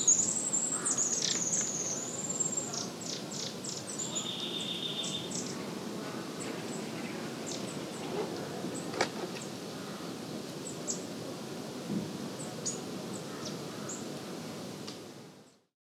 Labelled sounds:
Rufous-fronted Bushtit (Aegithalos iouschistos)
- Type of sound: call